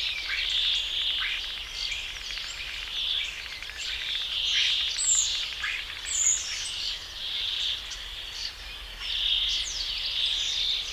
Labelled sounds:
Brambling (Fringilla montifringilla)
- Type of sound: song